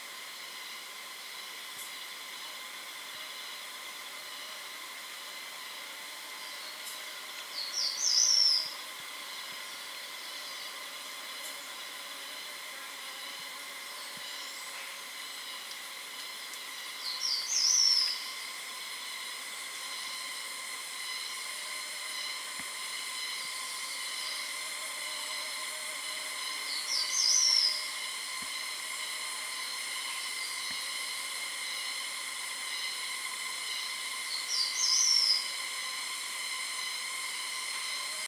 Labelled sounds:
Sulawesi Bush Warbler (Locustella castanea)
- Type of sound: song